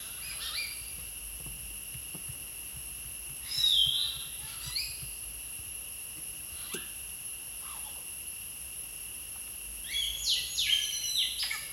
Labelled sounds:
Southern Hill Myna (Gracula indica)
- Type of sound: call, song
- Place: Coimbatore, Tamil Nadu, India
- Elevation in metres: 650
- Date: 2019-07-29 10:00
- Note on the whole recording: A small flock of birds resting on a short tree vocalizing